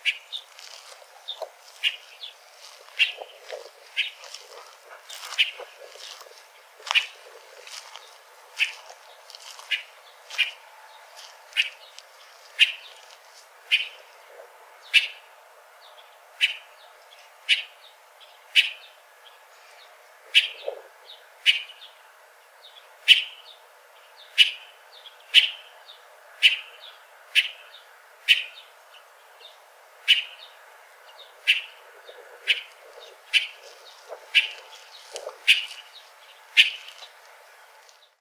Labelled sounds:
Grey-crowned Rosy Finch (Leucosticte tephrocotis)
- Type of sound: call